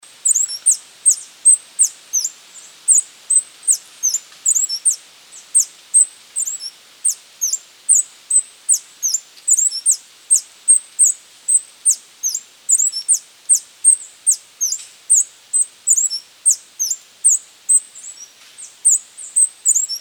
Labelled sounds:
Stripe-throated Hermit (Phaethornis striigularis)
- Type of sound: song
- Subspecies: saturatus
- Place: La Selva biological station, Heredia, Costa Rica
- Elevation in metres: 60
- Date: 2019-01-31